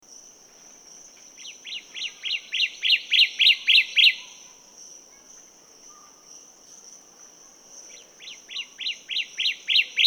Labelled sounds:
Evergreen Forest Warbler (Bradypterus lopezi)
- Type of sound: song
- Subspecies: granti
- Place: Zomba Plateau, Southern Region, Malawi
- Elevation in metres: 1500
- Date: 2015-12-07 06:13